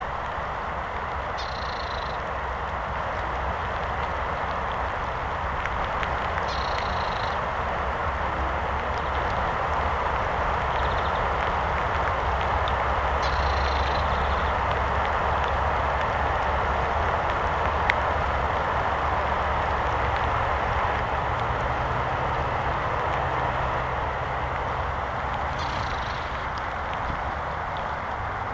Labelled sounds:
Asian Desert Warbler (Curruca nana)
- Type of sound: alarm call
- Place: Cheboksary, Russian Federation
- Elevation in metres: 140
- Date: 2012-10-22
- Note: The first record of this species in Chuvashia